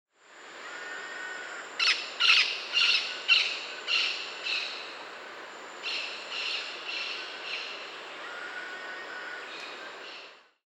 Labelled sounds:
Dusky Parrot (Pionus fuscus)
- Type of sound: call
- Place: Mozeskreek area, W Suriname, Suriname
- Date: 2014-03-13 08:30